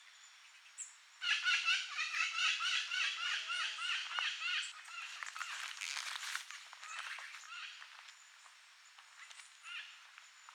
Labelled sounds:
Black-billed Amazon (Amazona agilis)
- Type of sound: flight call
- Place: Ecclesdown Road, Portland Parish, Jamaica
- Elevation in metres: 140
- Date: 2018-07-13 07:30